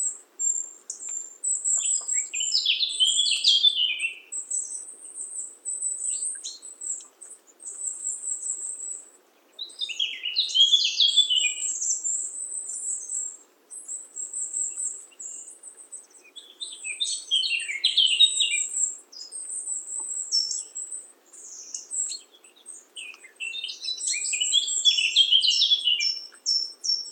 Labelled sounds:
Common Firecrest (Regulus ignicapilla)